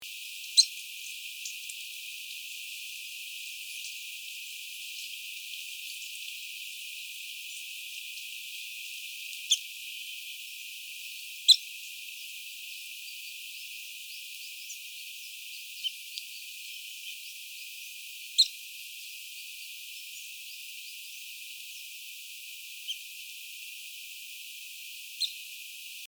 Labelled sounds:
Orange-banded Flycatcher (Nephelomyias lintoni)
- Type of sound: call
- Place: Reserva Tapichalaca, Valladolid, Zamora-Chinchipe, Ecuador
- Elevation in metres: 2500
- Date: 2007-12-28 07:20